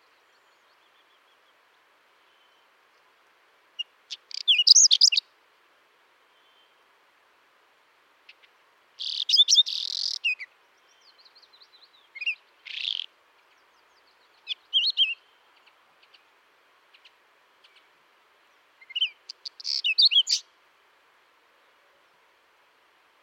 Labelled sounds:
Whinchat (Saxicola rubetra)
- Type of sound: song